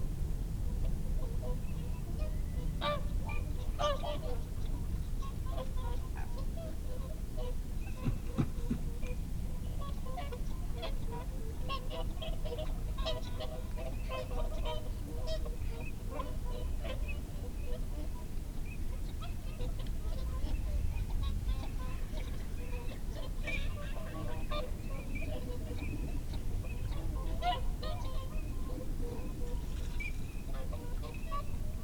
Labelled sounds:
Whooper Swan (Cygnus cygnus)